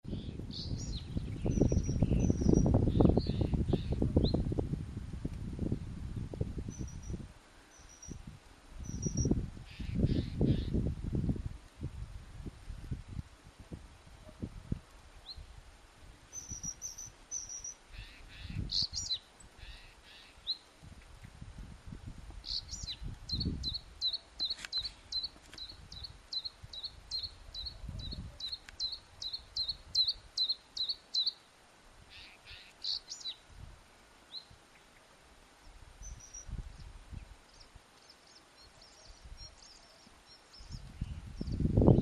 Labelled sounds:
Bluethroat (Luscinia svecica)
- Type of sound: imitation, song
- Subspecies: cyanecula
- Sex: male
- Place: Toky, Pidvolochys'kyi district, Ternopil's'ka oblast, Ukraine
- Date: 2017-04-17 11:38
- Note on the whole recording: male sings in a sedge, imitating a Common Chiffchaff